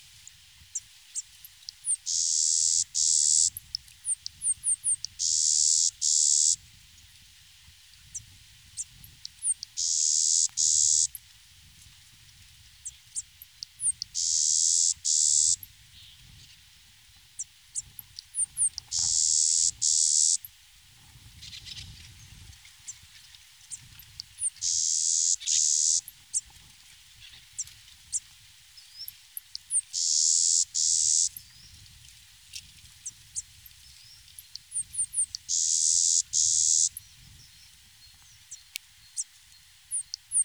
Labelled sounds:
Yellow-browed Sparrow (Ammodramus aurifrons)
- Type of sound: song